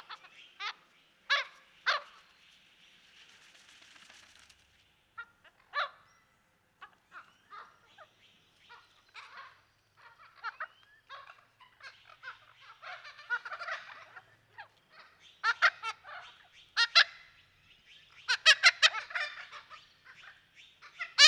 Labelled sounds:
Maroon-fronted Parrot (Rhynchopsitta terrisi)
- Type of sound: call